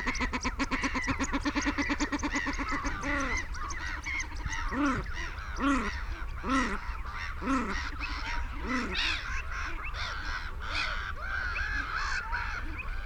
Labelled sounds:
Pied Avocet (Recurvirostra avosetta)
- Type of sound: call